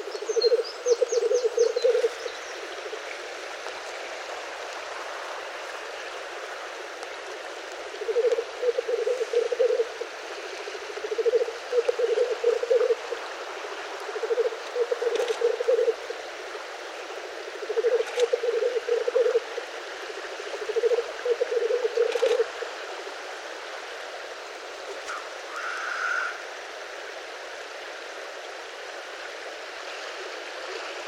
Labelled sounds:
Black Grouse (Lyrurus tetrix)
- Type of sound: song